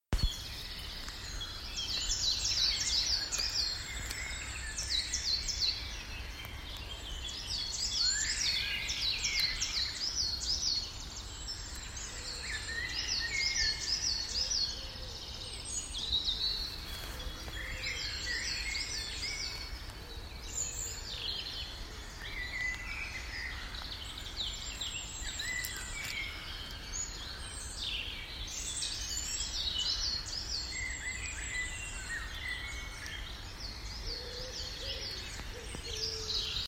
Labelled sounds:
Coal Tit (Periparus ater)
- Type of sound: song
- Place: Mittelsachsen (near Freiberg), Chemnitz, Sachsen, Germany
- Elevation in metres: 460
- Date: 2020-05-10 06:55
- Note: Two individuals flying lively from tree to tree near a pond bordering on a bog forest in the municipal woods of Freiberg (Saxony)